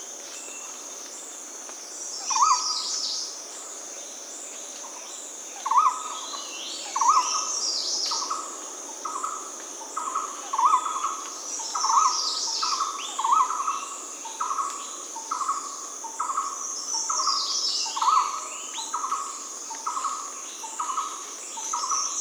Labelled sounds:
Necklaced Barbet (Psilopogon auricularis)
- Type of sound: song